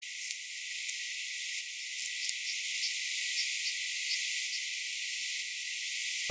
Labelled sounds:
White-throated Dipper (Cinclus cinclus)
- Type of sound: flight call
- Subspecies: leucogaster
- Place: Zhualy District, Jambyl Province, Kazakhstan
- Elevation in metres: 2100
- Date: 2014-05-14 08:30